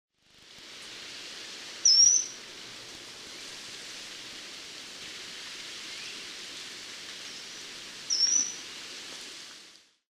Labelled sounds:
Ochre-lored Flatbill (Tolmomyias flaviventris)